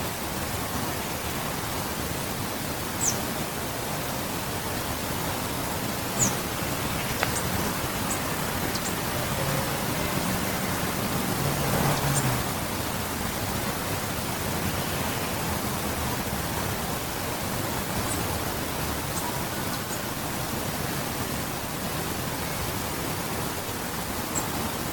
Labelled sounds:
Coal Tit (Periparus ater)
- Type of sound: call